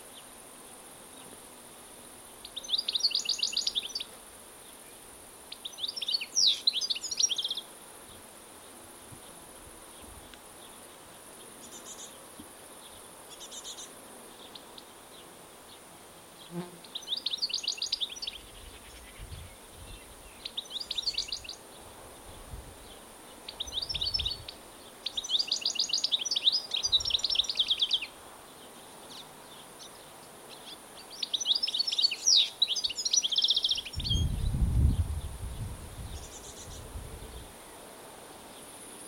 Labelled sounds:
European Goldfinch (Carduelis carduelis)
- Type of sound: song
- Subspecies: parva
- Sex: male
- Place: Casas Novas, Mouriscas, Abrantes, Santarém District, Portugal
- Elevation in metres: 100
- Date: 2013-06-15 18:00